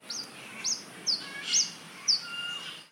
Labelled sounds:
Brown-throated Sunbird (Anthreptes malacensis)
- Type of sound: song
- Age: adult
- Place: Kota Kinabalu District (near Kota Kinabalu), Bahagian Pantai Barat, Sabah, Malaysia
- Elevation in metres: 0
- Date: 2023-02-06 17:15